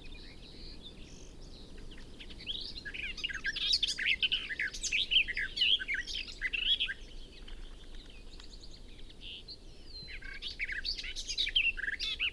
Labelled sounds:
Garden Warbler (Sylvia borin)
- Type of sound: song